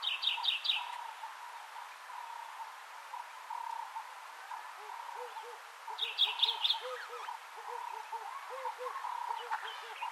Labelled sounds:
Yellow-throated Bush Sparrow (Gymnoris superciliaris)
- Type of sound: song